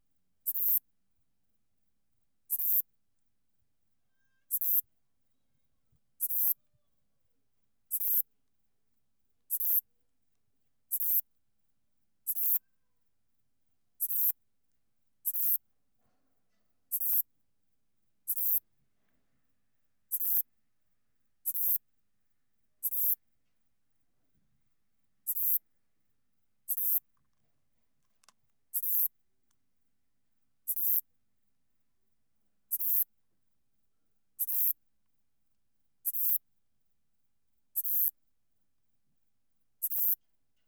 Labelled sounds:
Ephippiger diurnus
- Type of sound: calling song